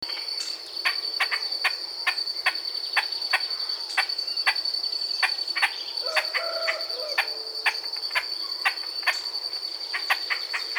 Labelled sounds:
Henna-capped Foliage-gleaner (Clibanornis rectirostris)
- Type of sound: call, song
- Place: Botelhos, Minas Gerais, Brazil
- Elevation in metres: 900
- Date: 2021-02-22 06:30